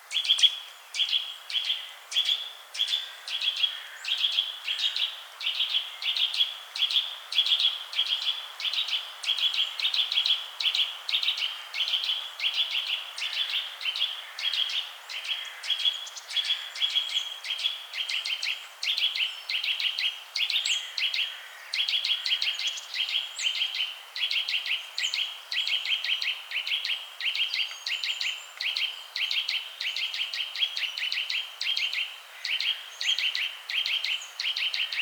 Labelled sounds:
Eurasian Nuthatch (Sitta europaea)
- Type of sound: alarm call
- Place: Oberhavel (near Stechlin), Brandenburg, Germany
- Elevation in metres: 70
- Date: 2021-04-06 13:30
- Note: Bird was at his nesting box, when a great spotted woodpecker came too close; Tascam DR-100 MKiii + 40cm parabolic mic; wav: 48 kHz 24bit; 6m15s; mp3: 320kBps; HP1000Hz 24dB; 35s